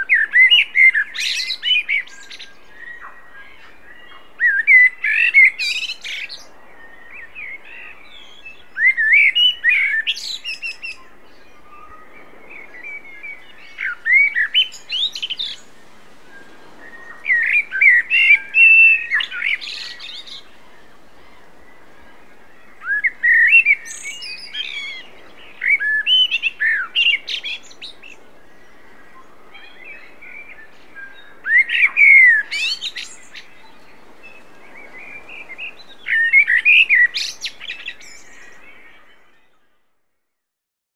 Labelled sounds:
Common Blackbird (Turdus merula)
- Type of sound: song